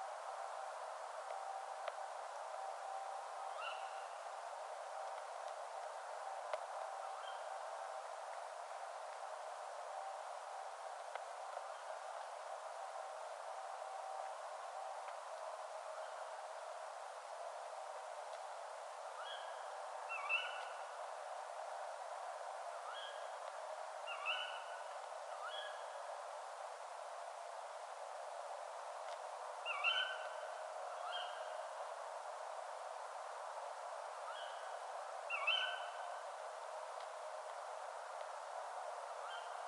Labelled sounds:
Tawny Owl (Strix aluco)
- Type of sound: call